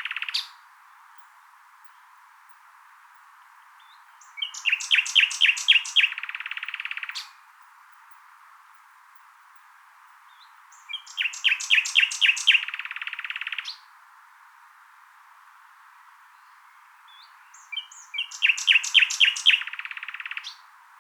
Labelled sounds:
Common Nightingale (Luscinia megarhynchos)
- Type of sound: song